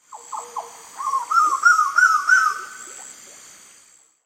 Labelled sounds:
Pacific Koel (Eudynamys orientalis)
- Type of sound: call
- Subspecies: cyanocephalus
- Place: Stewart Creek Valley, Queensland, Australia
- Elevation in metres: 20
- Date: 2013-11-05 08:30
- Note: Rolling song